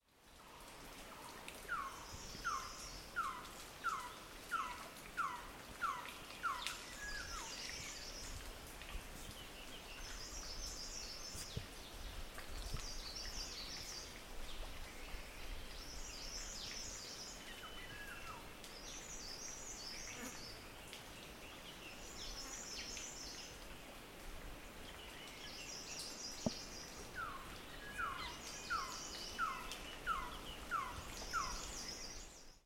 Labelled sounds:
Red-headed Trogon (Harpactes erythrocephalus)
- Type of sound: call
- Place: track to Yay Ayekan reservoir, near Kalaw, Myanmar
- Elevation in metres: 1400
- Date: 2016-04-04 13:30
- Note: Male calling and seen after playback